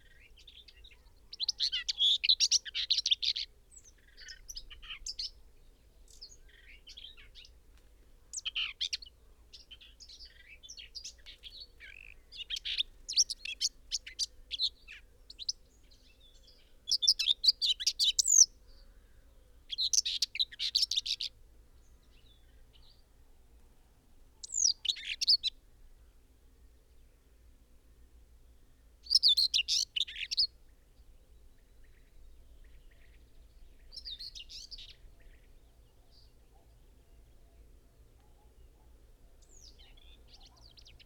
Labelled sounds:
Common Whitethroat (Curruca communis)
- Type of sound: song